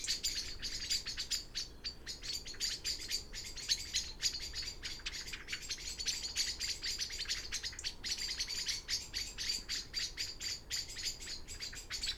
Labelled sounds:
Common Blackbird (Turdus merula)
- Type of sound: alarm call, call, flight call
- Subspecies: merula
- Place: Ryedale District (near West Lutton), North Yorkshire, England, United Kingdom
- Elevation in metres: 100
- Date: 2020-10-12 07:10